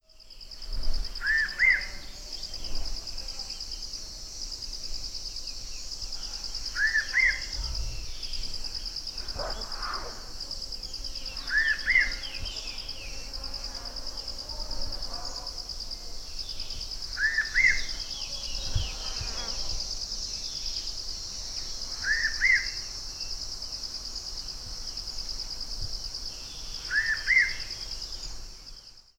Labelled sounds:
Ornate Pitta (Pitta concinna)
- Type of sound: song
- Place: Kisol, Indonesia
- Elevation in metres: 160
- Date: 2016-10-24 10:00